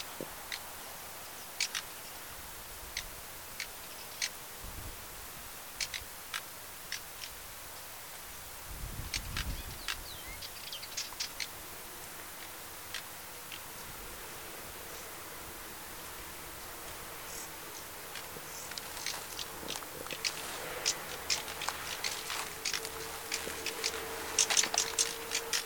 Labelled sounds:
Canary Islands Stonechat (Saxicola dacotiae)
- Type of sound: alarm call